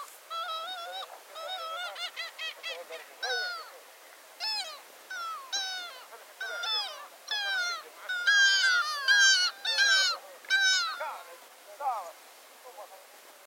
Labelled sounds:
Sooty Gull (Ichthyaetus hemprichii)
- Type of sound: call